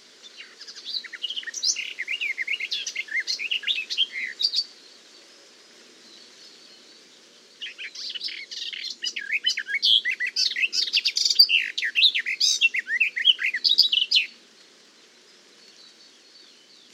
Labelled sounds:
Garden Warbler (Sylvia borin)